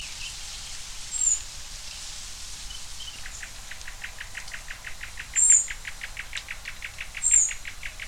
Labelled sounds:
Black-backed Tanager (Stilpnia peruviana)
- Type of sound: call
- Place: Arraial do Cabo, Rio de Janeiro, Brazil
- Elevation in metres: 0
- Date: 2004-07-27 09:45
- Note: ID certainty 100%. (Archiv. tape 325 side A track 16 seq. B)